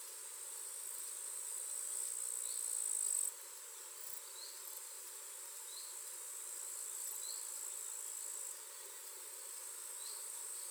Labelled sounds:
Common Chiffchaff (Phylloscopus collybita)